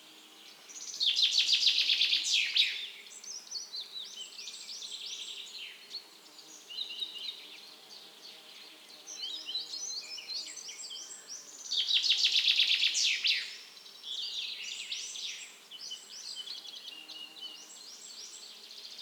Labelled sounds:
Common Chaffinch (Fringilla coelebs)
- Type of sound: song